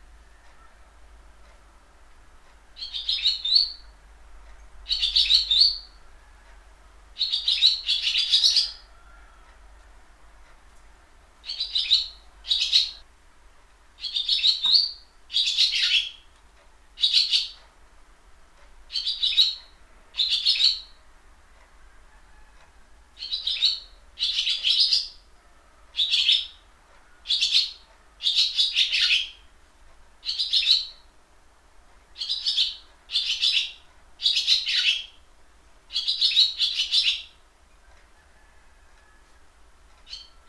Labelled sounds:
Barn Swallow (Hirundo rustica)